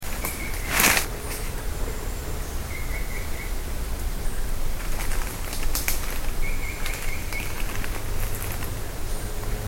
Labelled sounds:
Dwarf Tyrant-Manakin (Tyranneutes stolzmanni)
- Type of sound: call
- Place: Paragominas, PA, Brazil, Bacia 547
- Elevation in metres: 547
- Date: 2010-09-18 06:30
- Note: degraded forest